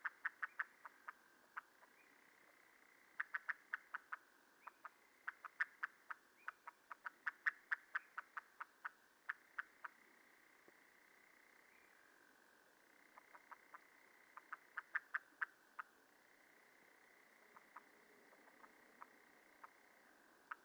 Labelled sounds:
European Nightjar (Caprimulgus europaeus)
- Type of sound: alarm call